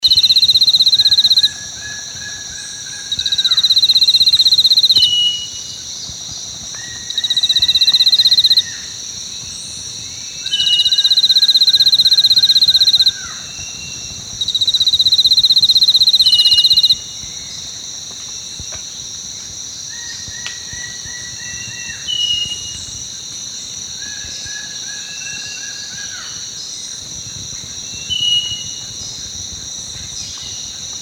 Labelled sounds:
Plain-winged Antshrike (Thamnophilus schistaceus)
- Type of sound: duet
- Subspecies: capitalis
- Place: Pastaza: Churunalpi, 5 km N Canelos, Ecuador
- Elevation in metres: 600
- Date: 1996-09-15